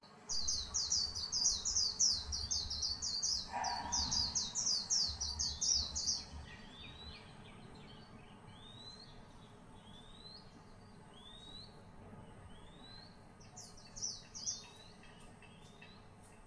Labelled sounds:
Swinhoe's White-eye (Zosterops simplex)
- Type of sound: song
- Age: adult
- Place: Xia Men Shi, Fu Jian Sheng, China
- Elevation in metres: 0
- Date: 2023-04-25 16:17